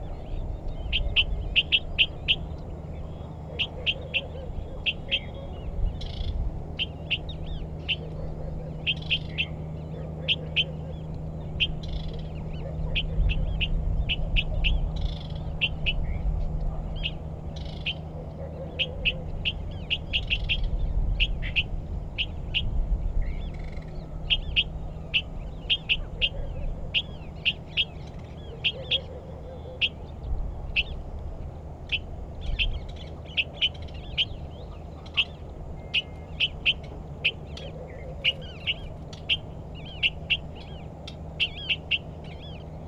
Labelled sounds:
Red-vented Bulbul (Pycnonotus cafer)
- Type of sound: call
- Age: adult
- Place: Hanchinal, Bijapur, Karnataka, India
- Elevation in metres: 550
- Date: 2019-12-29 07:30